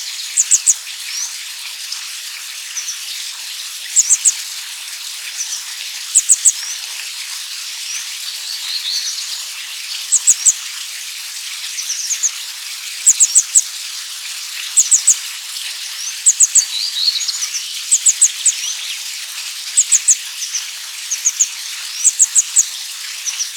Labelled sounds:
Grey Wagtail (Motacilla cinerea)